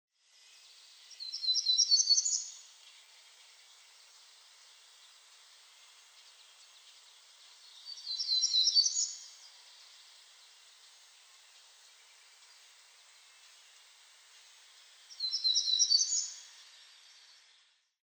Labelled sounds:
Hermit Warbler (Setophaga occidentalis)
- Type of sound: song
- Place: Chevron Meadow (Crane Flat), Yosemite National Park, California, United States
- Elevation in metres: 1900
- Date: 2013-05-14 07:45